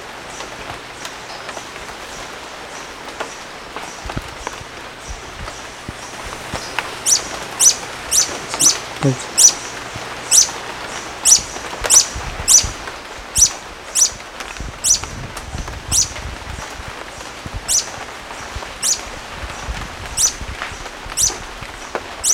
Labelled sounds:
Long-billed Hermit (Phaethornis longirostris)